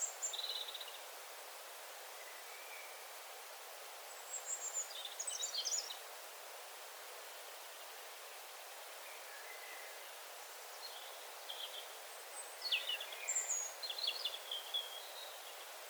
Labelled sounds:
European Robin (Erithacus rubecula)
- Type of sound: song